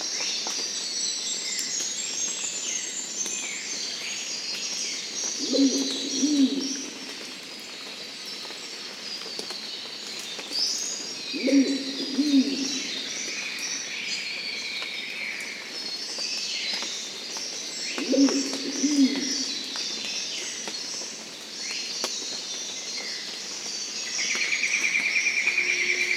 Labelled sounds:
Wompoo Fruit Dove (Ptilinopus magnificus)
- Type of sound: song